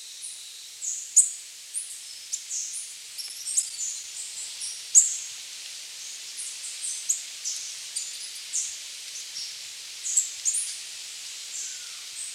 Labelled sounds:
Red-necked Tanager (Tangara cyanocephala)